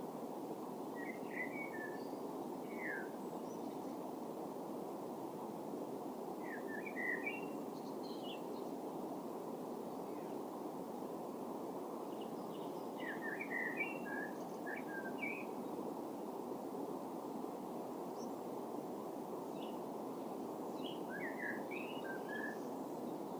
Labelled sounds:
Common Blackbird (Turdus merula)
- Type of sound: song